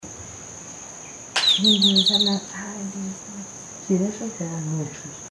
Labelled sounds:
Coopmans's Tyrannulet (Zimmerius minimus)
- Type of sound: call
- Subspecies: minimus
- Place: Magdalena: San Lorenzo ridge, Sierra Nevada de Santa Marta, Colombia
- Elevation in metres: 1060
- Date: 2007-02-15 13:30